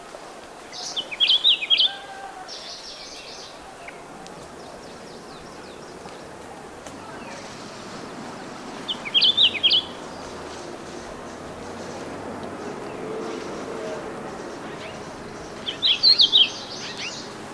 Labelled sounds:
Bianchi's Warbler (Phylloscopus valentini)
- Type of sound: song
- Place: Jiuzhaigou, China
- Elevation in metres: 2300
- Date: 2015-05-30 10:00